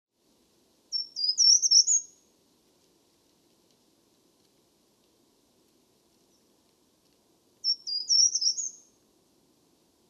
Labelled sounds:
Short-toed Treecreeper (Certhia brachydactyla)
- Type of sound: song
- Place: Groot Schietveld, Brecht, Antwerpen, Belgium
- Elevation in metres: 20
- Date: 2020-02-07 13:30